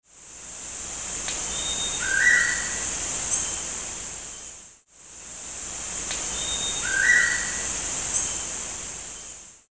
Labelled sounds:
Rufous Piha (Lipaugus unirufus)
- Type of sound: call
- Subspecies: castaneotinctus
- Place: Esmeraldas: Playa de Oro, village and vicinity, Río Santiago, Ecuador
- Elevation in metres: 150
- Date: 1997-02-28